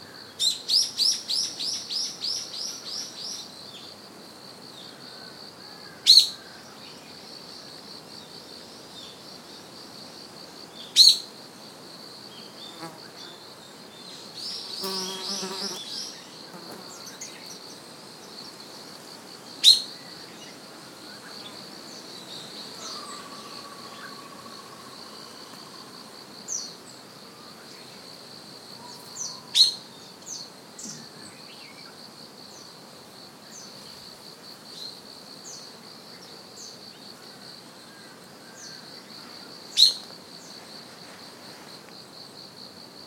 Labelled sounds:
Brown-eared Bulbul (Hypsipetes amaurotis)